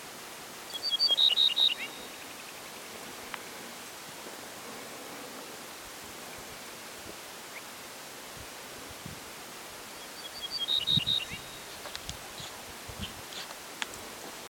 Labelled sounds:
Grey-necked Bunting (Emberiza buchanani)
- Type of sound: song
- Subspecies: cerrutii
- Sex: male
- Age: adult
- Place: Vedi Hills, Armenia
- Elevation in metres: 1111
- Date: 2022-05-18 14:00